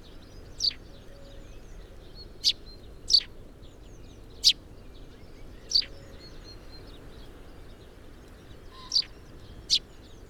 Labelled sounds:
Eurasian Tree Sparrow (Passer montanus)
- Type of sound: call